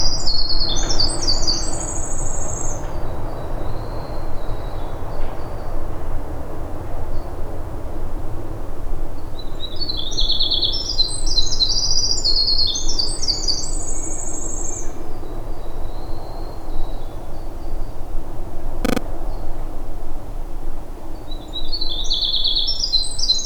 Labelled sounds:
Winter Wren (Troglodytes hiemalis)
- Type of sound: song
- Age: adult
- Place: Nahma Township (south of Ogontz Bay boat launch), Delta County, Michigan, United States
- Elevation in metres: 200
- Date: 2021-04-23 10:30
- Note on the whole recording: Unmodified recording. Stopped car and started recording when I heard Winter Wren singing from dense dark conifer woods. Unseen bird, and woodpecker in background, probably Yellow-bellied Sapsucker, also unseen. Damp ground with a lot of fallen trunks and branches. This recording has many songs with reply from a distant wren. There are short static bursts at fairly regular intervals. A second recording made immediately afterwards that has fewer songs but no static, probably from one of these birds, is XC746236